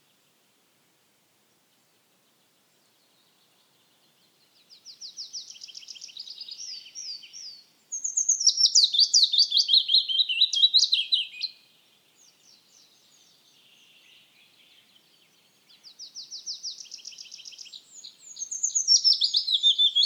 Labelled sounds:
Willow Warbler (Phylloscopus trochilus)
- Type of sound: song